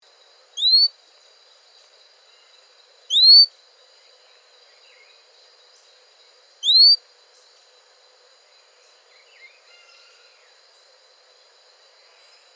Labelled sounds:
White-browed Purpletuft (Iodopleura isabellae)
- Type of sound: call
- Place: Cristalino Jungle Lodge, MT, Brazil
- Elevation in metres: 250
- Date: 2009-10-04 10:00